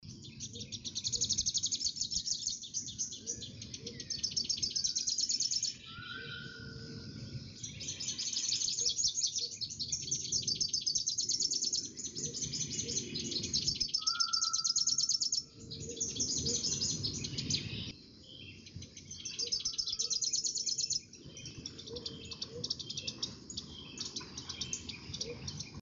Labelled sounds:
Rufous-capped Warbler (Basileuterus rufifrons)
- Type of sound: song
- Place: La Estanzuela, Parque Nacional Cumbres de Monterrey, Nuevo León, Mexico
- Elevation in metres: 900
- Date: 2007-07-14 09:30